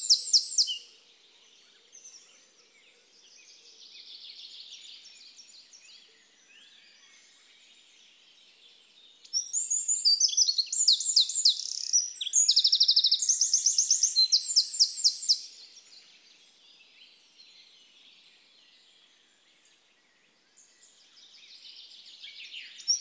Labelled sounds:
Eurasian Wren (Troglodytes troglodytes)
- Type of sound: song